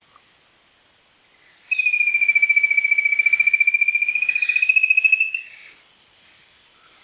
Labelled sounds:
Rufous-capped Antthrush (Formicarius colma)
- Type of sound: song
- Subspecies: nigrifrons
- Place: Napo Wildlife Center, Orellana, Ecuador
- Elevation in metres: 300
- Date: 2011-06-17 11:00